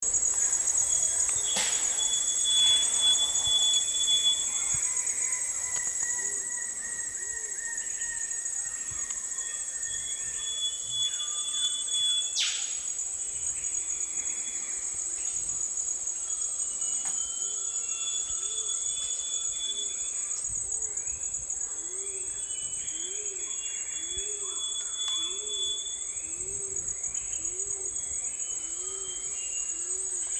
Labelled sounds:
Blue Jewel-babbler (Ptilorrhoa caerulescens)
- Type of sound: song
- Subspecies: nigricrissus
- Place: Boys Town Road, Kiunga, Western Province, Papua New Guinea
- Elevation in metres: 60
- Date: 1996-08-03
- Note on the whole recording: 2 birds or some of it leader's tape. Reference: NG1: 47:00-52:20